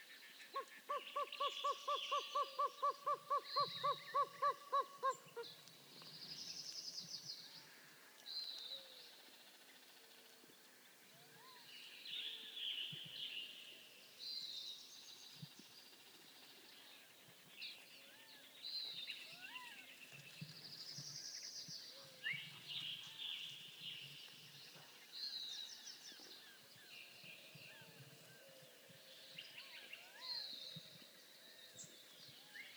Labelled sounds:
Greater Roadrunner (Geococcyx californianus)
- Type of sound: song